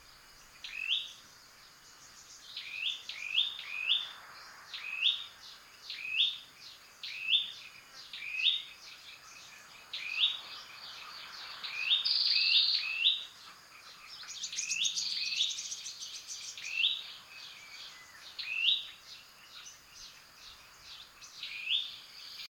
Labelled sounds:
Dark-necked Tailorbird (Orthotomus atrogularis)
- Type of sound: call
- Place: Penang Island (near Balik Pulau), Pulau Pinang, Malaysia
- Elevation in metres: 40
- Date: 2020-02-11 11:30